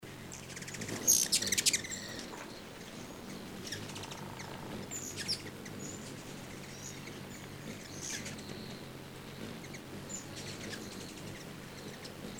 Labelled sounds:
Black-chinned Hummingbird (Archilochus alexandri)
- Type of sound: call
- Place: Portal, Arizona, United States
- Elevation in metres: 1400
- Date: 2012-09-03 13:08
- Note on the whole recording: several typical chase/interaction calls at a feeder, much other calling, multiple birds